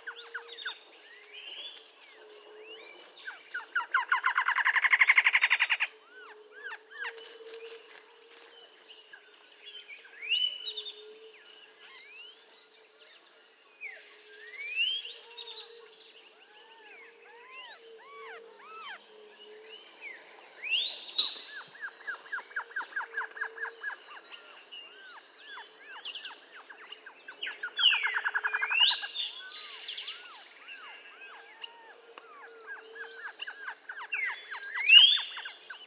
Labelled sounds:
Citreoline Trogon (Trogon citreolus)
- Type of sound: song